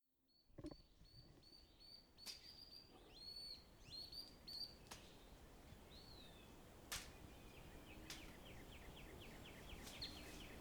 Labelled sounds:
Pied Puffbird (Notharchus tectus)
- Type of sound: song
- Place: Segovia, Antioquia, Colombia
- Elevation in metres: 550
- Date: 2017-04-12 09:00